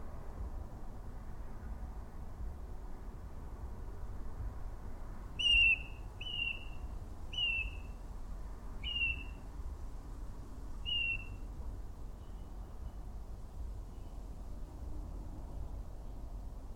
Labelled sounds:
European Golden Plover (Pluvialis apricaria)
- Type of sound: nocturnal flight call
- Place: Jarrow, County Durham, Great Britain, United Kingdom
- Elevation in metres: 30
- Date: 2021-01-24 00:53